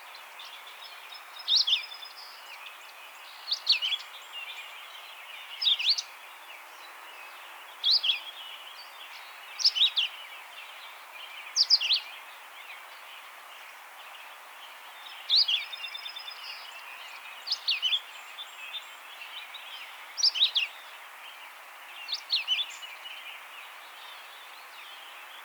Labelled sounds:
Philadelphia Vireo (Vireo philadelphicus)
- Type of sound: song